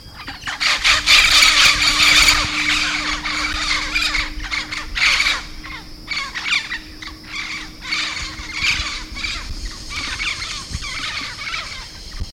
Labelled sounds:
Vinaceous-breasted Amazon (Amazona vinacea)
- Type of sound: alarm call, call, subsong
- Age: adult
- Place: São Bento do Sul, São Bento do Sul, Santa Catarina, Brazil
- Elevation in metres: 900
- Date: 2020-04-03 08:20
- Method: field recording, in the hand
- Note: Cerca de 30 papagaios que se juntava e separavam em menores grupos, que sobrevoavam os pinheirais na busca de alimento. Mas neste ano as Araucaria angustifolia tiveram um decréscimo de produção de 80% quando comparado ao ano anterior. As sementes deste ano foram polinizada a 20 meses atras, talvez seja neste momento o problema da atual baixa de produção das sementes que alimentam os papagaios. Espécie ameaçada de extinção